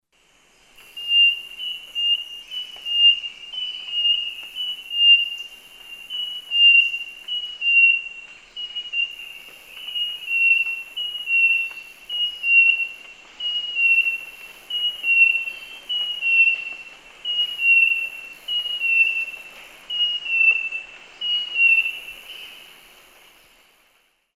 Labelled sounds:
Speckled Mourner (Laniocera rufescens)
- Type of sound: song, display song at small lek
- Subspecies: tertia
- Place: Esmeraldas: Playa de Oro, foothill zone ca. 7 km E of village, Río Santiago, Ecuador
- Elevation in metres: 150
- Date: 1998-01-14